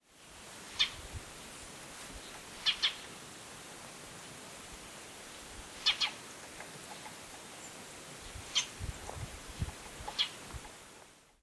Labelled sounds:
Eurasian Tree Sparrow (Passer montanus)
- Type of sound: call
- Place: Järveküla, Tarvastu Parish, Viljandi County, Estonia
- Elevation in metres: 50
- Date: 2018-04-05 10:00